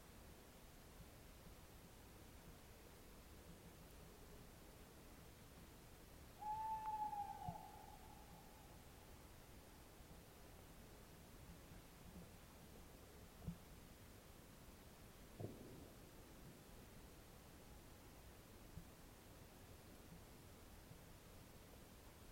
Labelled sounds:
Tawny Owl (Strix aluco)
- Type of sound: song